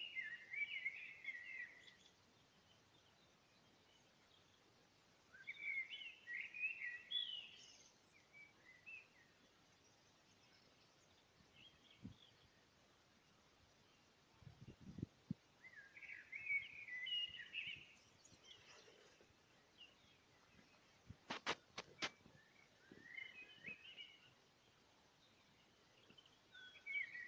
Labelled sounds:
Common Blackbird (Turdus merula)
- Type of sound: song